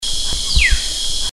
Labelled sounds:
Van Dam's Vanga (Xenopirostris damii)
- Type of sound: song
- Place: Ankarafantsika National Park, Mahajanga Province, Madagascar
- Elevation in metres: 110
- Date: 2013-12-03 09:00
- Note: One whistled note